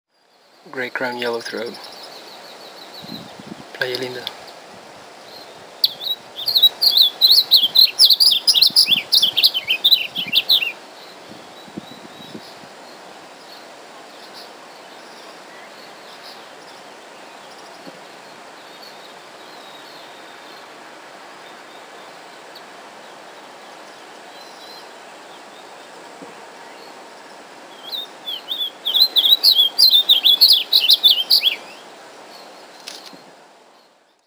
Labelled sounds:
Grey-crowned Yellowthroat (Geothlypis poliocephala)
- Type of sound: song
- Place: Playa Linda, Matapalo, Puntarenas., Costa Rica
- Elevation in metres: 0
- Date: 2016-07-01 10:00